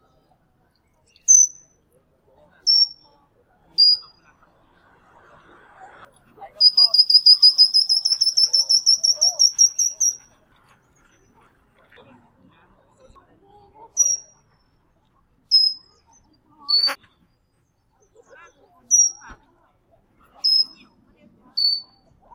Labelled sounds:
Pygmy Cupwing (Pnoepyga pusilla)
- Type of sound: alarm call, call
- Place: Doi Inthanon National Park, Summit, Thailand
- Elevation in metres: 2500
- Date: 2013-11-21 09:00